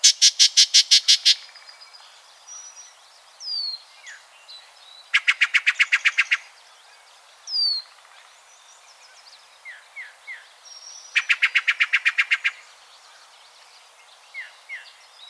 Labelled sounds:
Yellow-breasted Chat (Icteria virens)
- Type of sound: song